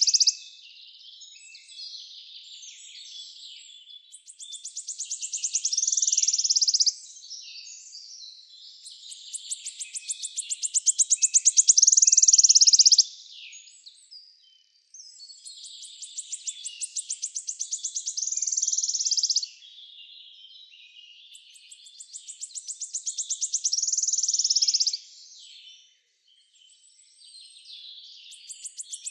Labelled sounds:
Wood Warbler (Phylloscopus sibilatrix)
- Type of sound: song